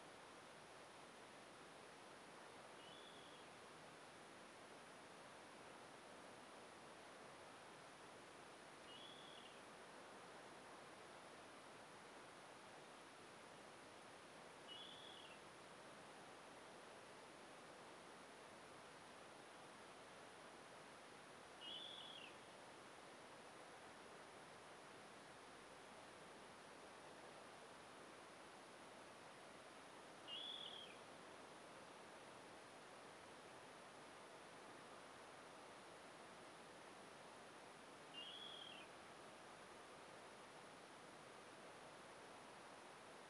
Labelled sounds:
Water Rail (Rallus aquaticus)
- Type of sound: call, nocturnal flight call
- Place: Merville-Franceville-Plage, Calvados, Normandie, France
- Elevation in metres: 10
- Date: 2020-04-04 04:16